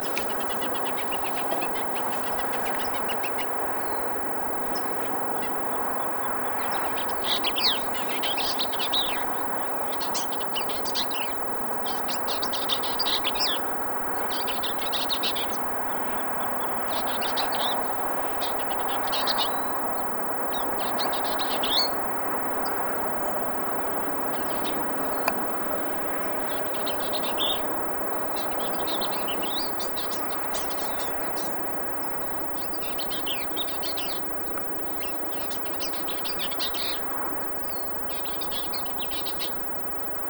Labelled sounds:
Bell's Vireo (Vireo bellii)
- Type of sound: song
- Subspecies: pusillus
- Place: PDT United States Hahamongna Park, Pasadena, Los Angeles County, California
- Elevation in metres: 340
- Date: 2012-07-29 7:22